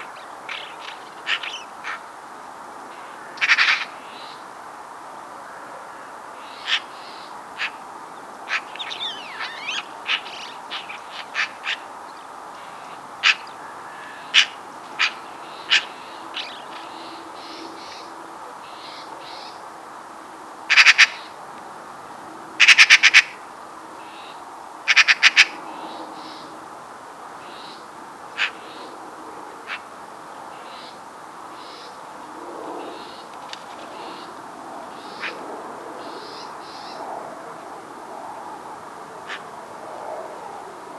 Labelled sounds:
Eurasian Magpie (Pica pica)
- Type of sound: call